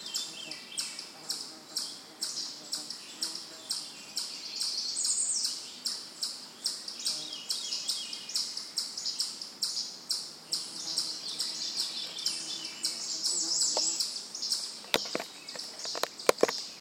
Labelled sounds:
American Redstart (Setophaga ruticilla)
- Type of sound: song